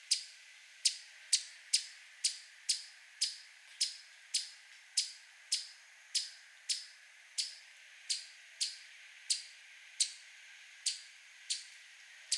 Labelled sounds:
Ovenbird (Seiurus aurocapilla)
- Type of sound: call